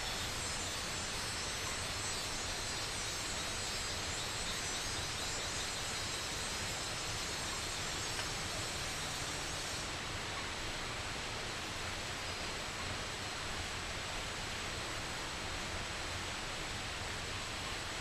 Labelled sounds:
Pompadour Cotinga (Xipholena punicea)